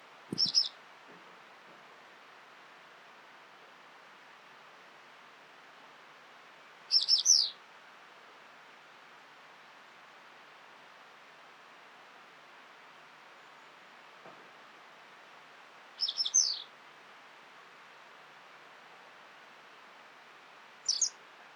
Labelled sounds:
Japanese Wagtail (Motacilla grandis)
- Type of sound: call, song
- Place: Izumi, Kagoshima, Japan
- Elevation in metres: 90
- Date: 2020-02-26 11:40